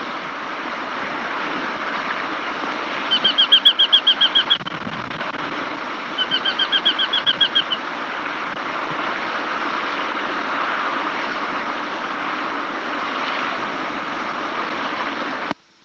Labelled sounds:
Paramo Tapaculo (Scytalopus opacus)
- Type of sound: call